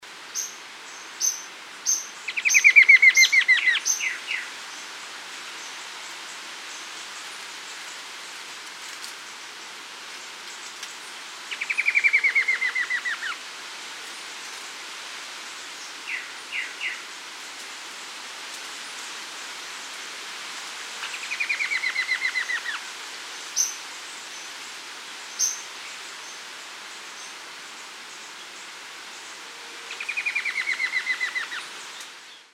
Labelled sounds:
Straight-billed Woodcreeper (Dendroplex picus)
- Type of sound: Song
- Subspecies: picus
- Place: Santarém, Pará, Brazil
- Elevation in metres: 7
- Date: 2000-11-28 10:08
- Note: Ilha do Igarapé-açu, opposite Santarém, between Rios Tapajós and Amazonas. Degraded secondary growth